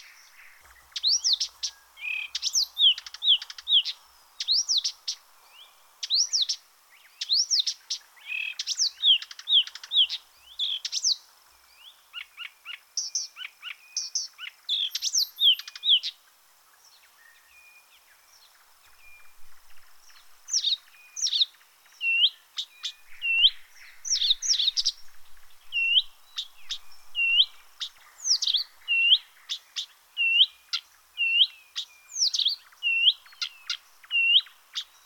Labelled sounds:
Blyth's Reed Warbler (Acrocephalus dumetorum)